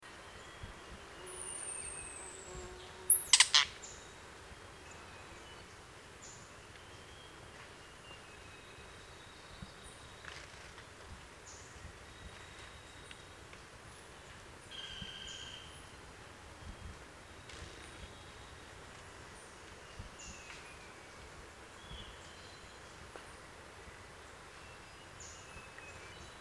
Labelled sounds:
Golden-winged Manakin (Masius chrysopterus)
- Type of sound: lekking
- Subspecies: coronulatus
- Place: Tandayapa Bird Lodge, Pichincha, Ecuador
- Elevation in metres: 1750
- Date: 2010-09-04 08:00
- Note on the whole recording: lekking display; the high pitched descending note given as the bird descended from a perch perhaps 8m up in a tree and the lower pitched notes given as it landed on a perch near the ground. These sounds from a young male, though an adult male was later seen giving the same display